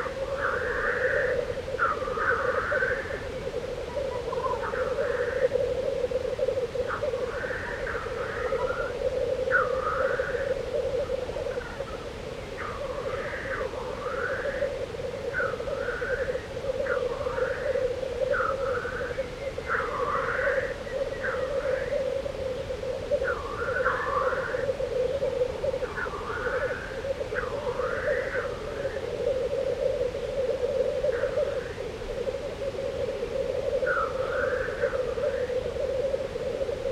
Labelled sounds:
Black Grouse (Lyrurus tetrix)
- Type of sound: song